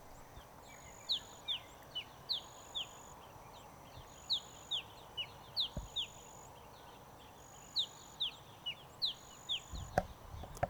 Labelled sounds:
Scarlet-chested Sunbird (Chalcomitra senegalensis)
- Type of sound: song